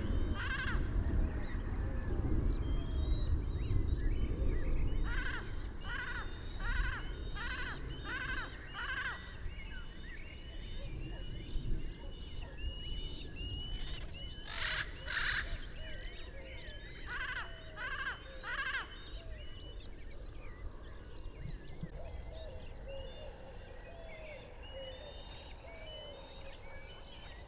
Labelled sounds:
Yellow-headed Amazon (Amazona oratrix)
- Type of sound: call